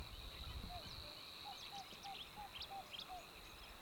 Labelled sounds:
Common Cuckoo (Cuculus canorus)
- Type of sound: aberrant, song
- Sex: male
- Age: adult
- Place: Noyelles-sur-Mer, Somme, Hauts-de-France, France
- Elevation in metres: 10
- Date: 2020-04-24 20:52